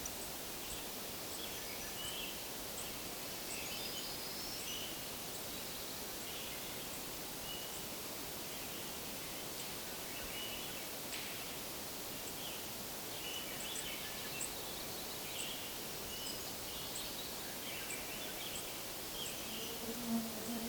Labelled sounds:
Dark-eyed Junco (Junco hyemalis)
- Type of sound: begging call, call
- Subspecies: oreganus
- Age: juvenile
- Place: Bowman Lake GNP, Flathead County, Montana, United States
- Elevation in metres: 1200
- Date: 2017-06-17 20:21
- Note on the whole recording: Recording amplified. High pass filter 6db. Juveniles begging for food and being fed by an adult